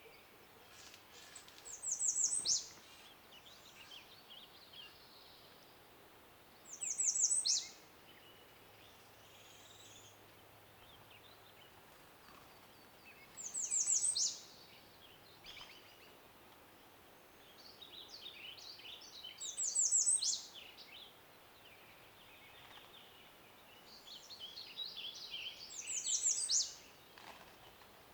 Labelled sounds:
American Redstart (Setophaga ruticilla)
- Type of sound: song